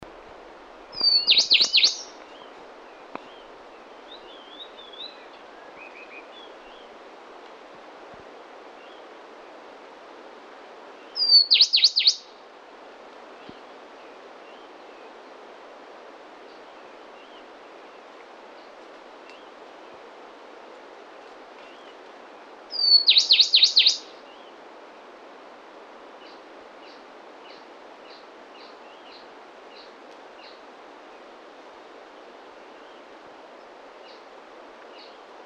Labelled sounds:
Cinnamon Bracken Warbler (Bradypterus cinnamomeus)
- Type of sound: song
- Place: Aberdare Forest, Nyeri County, Kenya
- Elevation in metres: 2500
- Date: 1998-10-10 09:40
- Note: Old recording which has suffered over time, and original seems to have been overmodulated